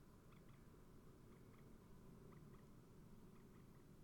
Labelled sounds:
Common Moorhen (Gallinula chloropus)
- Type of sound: nocturnal flight call
- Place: 8 Septembre (near Besançon), Doubs, Bourgogne-Franche-Comté, France
- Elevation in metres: 240
- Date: 2020-03-20 22:00
- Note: Je débute, c'est le premier son que j'essaie de déterminer